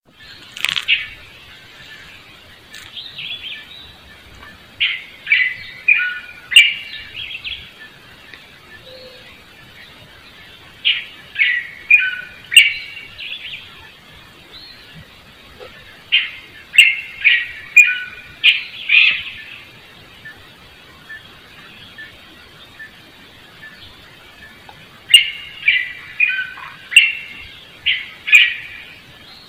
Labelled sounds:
Greater Blue-eared Starling (Lamprotornis chalybaeus)
- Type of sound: song
- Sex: male
- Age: adult
- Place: Mandegee farm, oloitoktok, Kenya
- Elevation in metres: 1500
- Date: 2022-01-30 04:14
- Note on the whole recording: Late dry season song singnaling the onset of rain